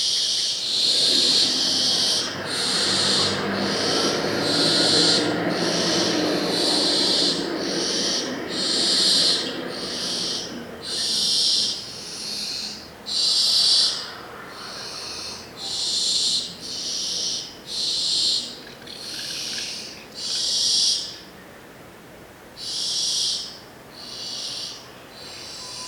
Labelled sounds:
Western Barn Owl (Tyto alba)